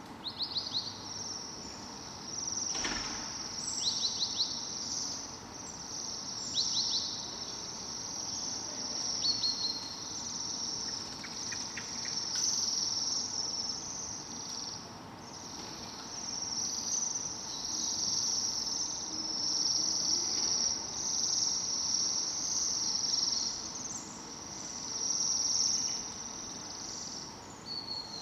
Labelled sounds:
Bohemian Waxwing (Bombycilla garrulus)